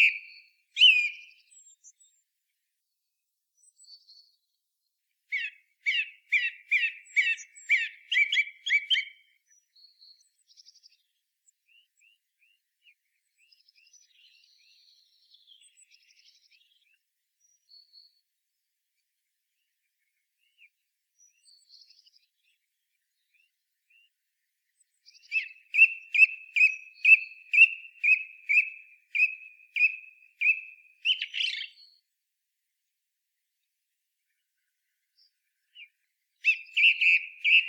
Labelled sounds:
Song Thrush (Turdus philomelos)
- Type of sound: song